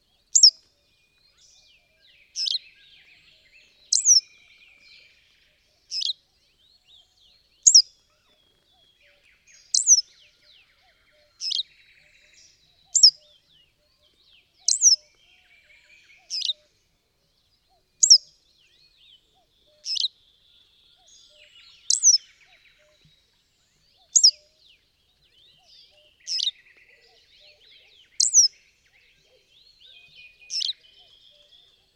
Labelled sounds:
Western Yellow Wagtail (Motacilla flava)
- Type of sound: subsong